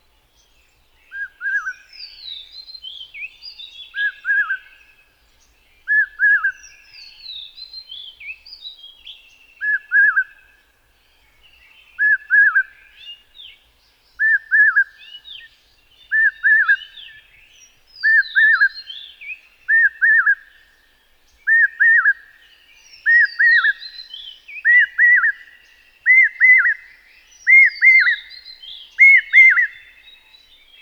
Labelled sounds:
Large Hawk-Cuckoo (Hierococcyx sparverioides)
- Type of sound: song
- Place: Corbett NP - Bharatpur - Shivpuri, India
- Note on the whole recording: Location not certain. Made during a trip visiting these places